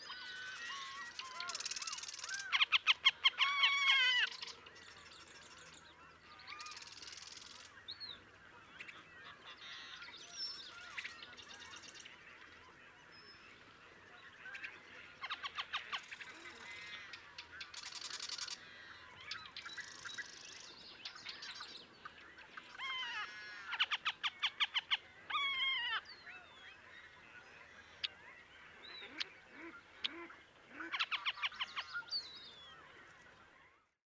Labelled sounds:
Northern Harrier (Circus hudsonius)
- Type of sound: flight call